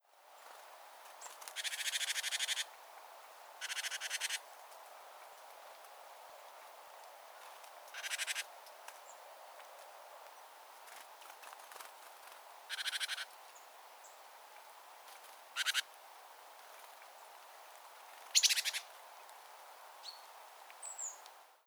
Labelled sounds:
Great Tit (Parus major)
- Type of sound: call
- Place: Järveküla, Tarvastu Parish, Viljandi County, Estonia
- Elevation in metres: 0
- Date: 2020-12-31 13:30
- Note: Churring. HPF, intervals shortened